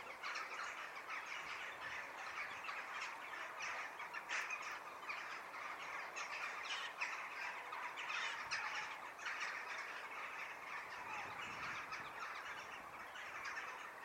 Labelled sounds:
Western Jackdaw (Coloeus monedula)